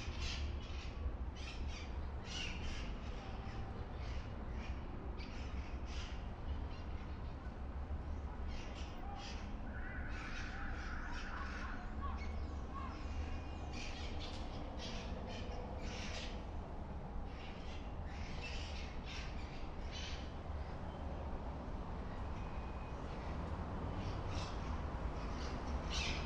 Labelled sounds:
Mitred Parakeet (Psittacara mitratus)
- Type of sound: call